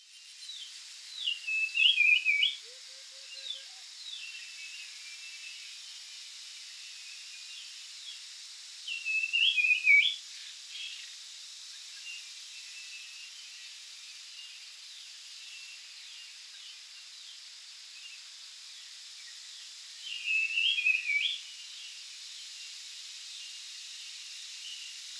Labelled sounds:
Brown-cheeked Fulvetta (Alcippe poioicephala)
- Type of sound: song
- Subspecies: alearis
- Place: Protected Forest south of R13, Luang Prabang, Laos
- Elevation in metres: 500
- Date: 2022-04-16 07:30